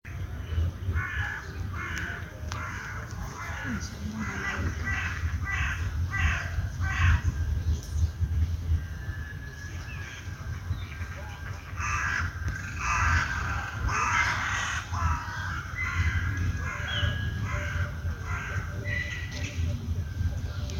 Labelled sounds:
Carrion Crow (Corvus corone)
- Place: Amsterdam, Amsterdam, Noord-Holland, Netherlands
- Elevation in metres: 0
- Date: 2022-10-13 16:00